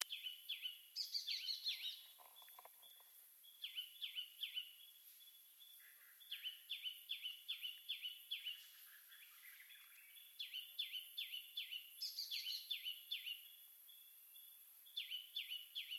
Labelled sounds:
Long-billed Forest Warbler (Artisornis moreaui)
- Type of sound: song
- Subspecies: sousae
- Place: Mount Chitagal, Mozambique
- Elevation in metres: 1800
- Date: 2016-11-11 10:00